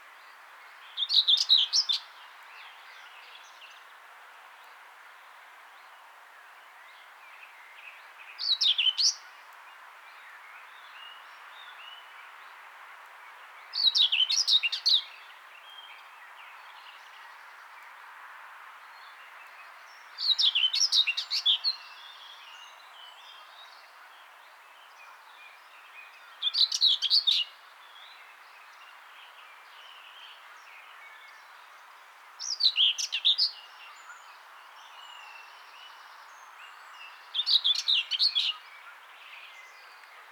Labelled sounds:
Common Whitethroat (Curruca communis)
- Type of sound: song